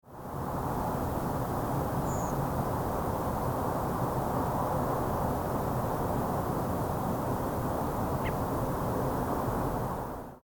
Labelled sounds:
Redwing (Turdus iliacus)
- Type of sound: nocturnal flight call
- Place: Pihlajamäki, Helsinki, Uusimaa, Finland
- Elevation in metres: 40
- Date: 2019-10-28 01:01